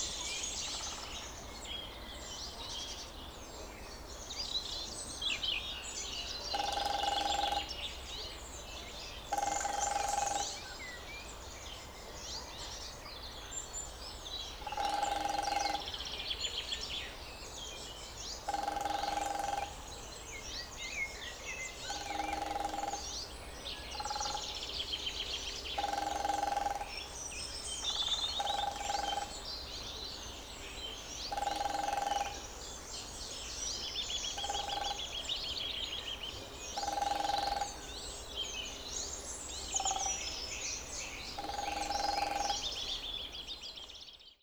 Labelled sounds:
Lesser Spotted Woodpecker (Dryobates minor)
- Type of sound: drumming